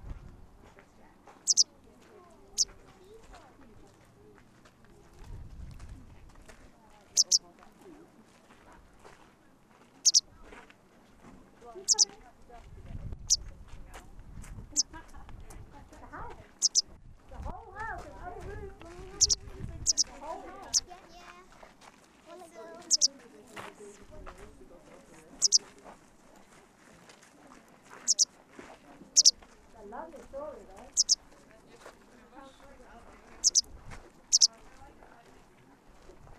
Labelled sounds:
White Wagtail (Motacilla alba)
- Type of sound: call